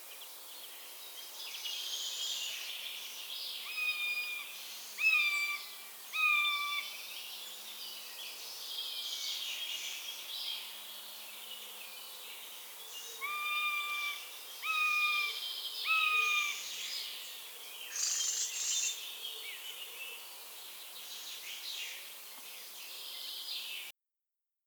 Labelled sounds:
Common Buzzard (Buteo buteo)